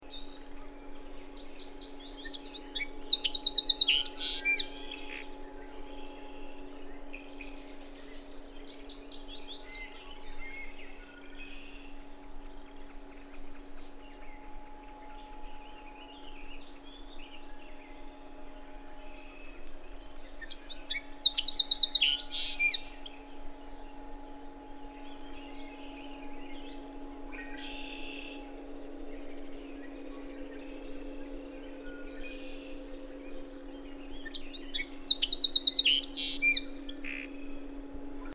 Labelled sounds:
Song Sparrow (Melospiza melodia)
- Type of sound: song
- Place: 3 km south of Fishing Lake, SK, Canada
- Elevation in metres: 3
- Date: 2013-06-04 20:04